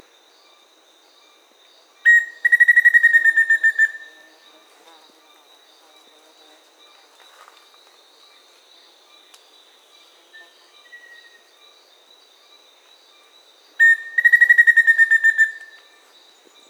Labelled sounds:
Black-faced Antthrush (Formicarius analis)
- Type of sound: song
- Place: Serranía Sadiri, Madidi NP, La Paz, Bolivia
- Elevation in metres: 800
- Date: 2017-11-09 07:00
- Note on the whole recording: Amplified, high-pass 350 Hz